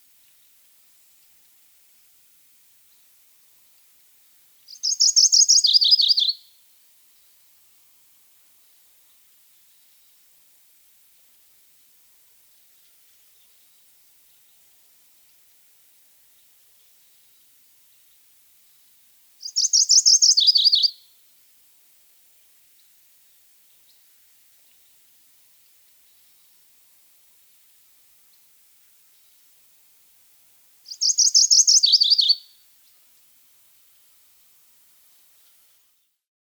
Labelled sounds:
MacGillivray's Warbler (Geothlypis tolmiei)
- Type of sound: song